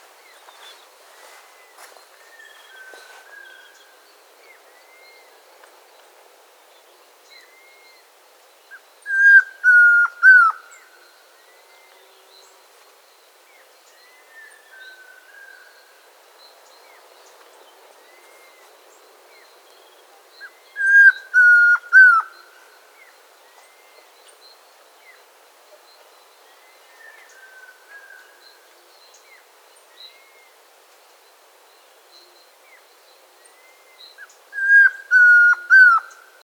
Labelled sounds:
Chestnut-crowned Antpitta (Grallaria ruficapilla)
- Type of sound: song